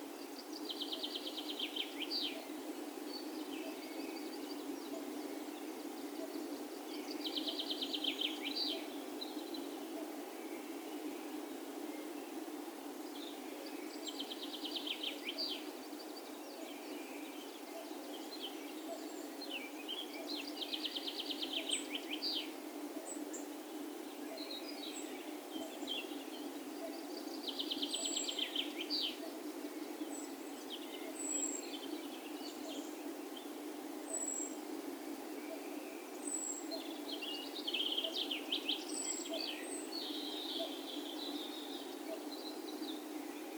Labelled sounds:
European Robin (Erithacus rubecula)
- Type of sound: song